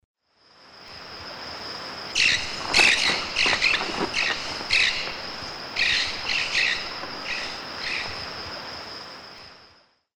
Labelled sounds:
Maroon-tailed Parakeet (Pyrrhura melanura)
- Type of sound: call
- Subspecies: souancei
- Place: Napo: km 11.6 Narupa-Loreto road, Ecuador
- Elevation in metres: 1350
- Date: 1997-01-22
- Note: Moore et al. 2013: Bird Sounds of Ecuador DVD Perched birds